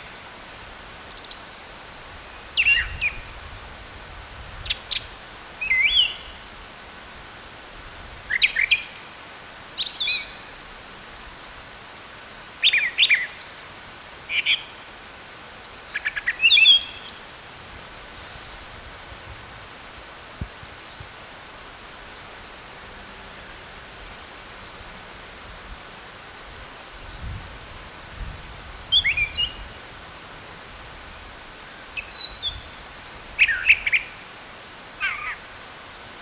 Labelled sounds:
Brown Thrasher (Toxostoma rufum)
- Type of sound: song